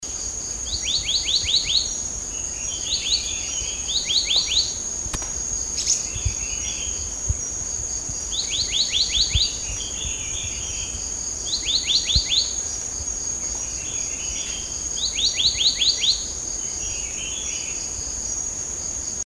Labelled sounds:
Black-naped Monarch (Hypothymis azurea)
- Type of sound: song
- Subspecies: prophata
- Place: Rainforest Discovery Center, Forest Trail, Sepilok, Sandakan, Sabah, Malaysia
- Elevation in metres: 120
- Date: 2009-08-06 08:45